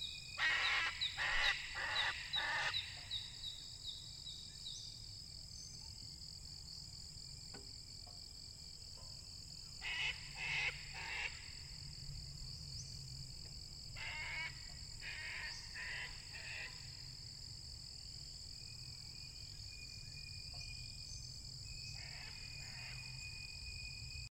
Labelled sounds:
Sulphur-crested Cockatoo (Cacatua galerita)